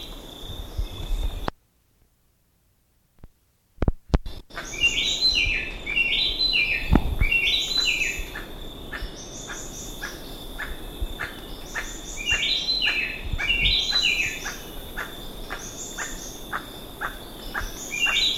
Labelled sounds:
Grey-breasted Wood Wren (Henicorhina leucophrys)